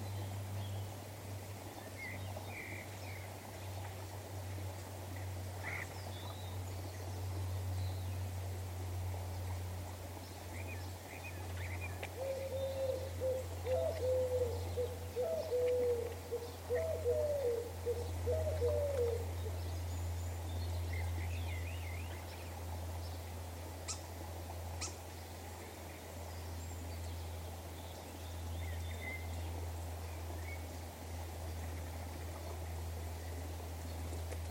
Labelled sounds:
Common Starling (Sturnus vulgaris)